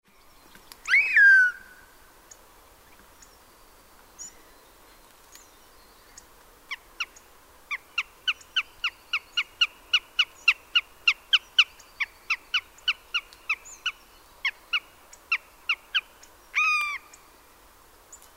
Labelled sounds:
Eurasian Jay (Garrulus glandarius)
- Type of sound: call
- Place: Zawadowskie Islands Vistula River Warsaw, Poland
- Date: 2010-03-14 13:00
- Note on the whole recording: call mimicking goshawk